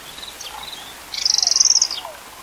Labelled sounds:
Pallas's Grasshopper Warbler (Helopsaltes certhiola)
- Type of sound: call
- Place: Kratie, Cambodia
- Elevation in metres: 10
- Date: 2015-02-10 09:00